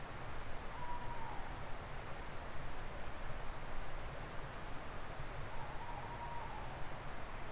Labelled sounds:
Tawny Owl (Strix aluco)
- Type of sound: song
- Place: Stainach-Pürgg (near Stambach), Liezen, Steiermark, Austria
- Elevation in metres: 700
- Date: 2022-04-17 22:00